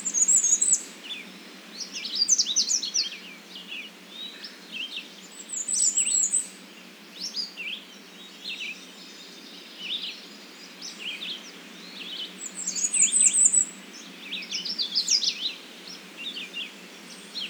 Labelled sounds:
Bay-breasted Warbler (Setophaga castanea)
- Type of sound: song